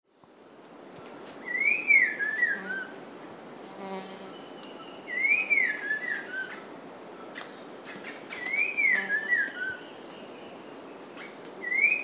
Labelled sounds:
Slate-colored Grosbeak (Saltator grossus)
- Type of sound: song
- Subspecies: grossus
- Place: ACM Riberas del Zamora, Limón Indanza, Morona Santiago, Ecuador
- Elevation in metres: 650
- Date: 2014-01-22 07:30